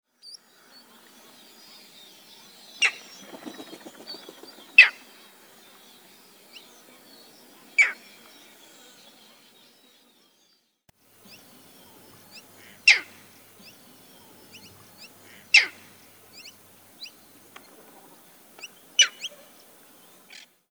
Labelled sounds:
Striated Heron (Butorides striata)
- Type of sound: call
- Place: Bushwillow Estate, Vaalkop Dam Nature Reserve, near Beestekraal, North West, South Africa
- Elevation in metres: 1000
- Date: 2015-12-31 16:30